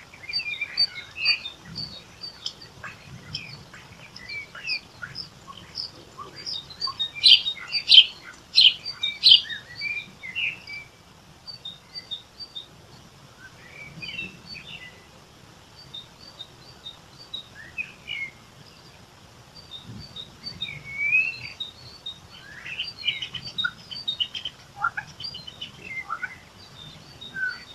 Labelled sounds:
Common Starling (Sturnus vulgaris)
- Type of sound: song